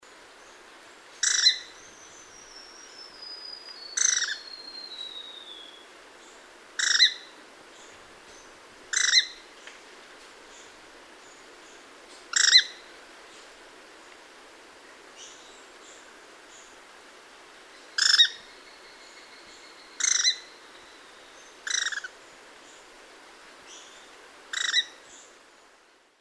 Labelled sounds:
Mouse-colored Tapaculo (Scytalopus speluncae)
- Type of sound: call
- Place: Itatiaia National Park. Agulhas Negras road, Brazil
- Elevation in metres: 1700
- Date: 2004-07-04 07:34
- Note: High altitude montane forest. This is Call E in our DVD-ROM 'Birds of Brazil'